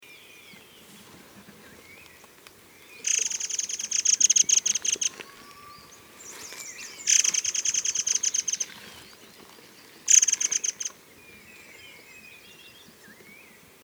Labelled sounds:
Beautiful Sibia (Heterophasia pulchella)
- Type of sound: call
- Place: Eaglenest Pass, Eaglenest WLS, Arunachal Pradesh, India
- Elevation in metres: 2800
- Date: 2019-04-23 06:30